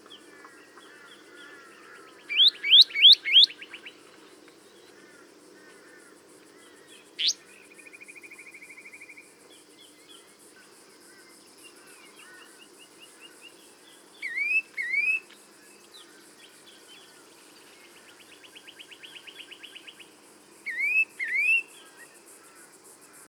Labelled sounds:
Restless Flycatcher (Myiagra inquieta)
- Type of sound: Call